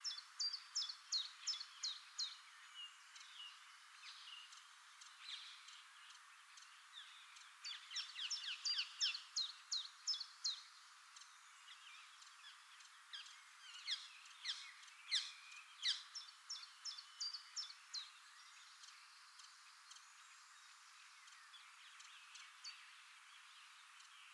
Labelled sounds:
Common Chiffchaff (Phylloscopus collybita)
- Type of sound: song
- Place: Ganshoren, Bruxelles, Belgium
- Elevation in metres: 30
- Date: 2018-06-09 10:50